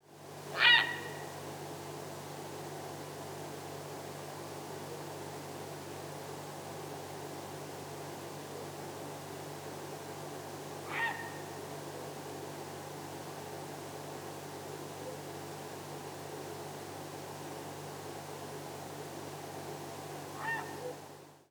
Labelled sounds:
Grey Heron (Ardea cinerea)
- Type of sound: nocturnal flight call
- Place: Cordes-sur-Ciel, Tarn, Occitanie, France
- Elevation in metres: 280
- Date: 2021-10-07 04:35
- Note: High-pass filtered. fr2 + clippy em272 + 30cm parabola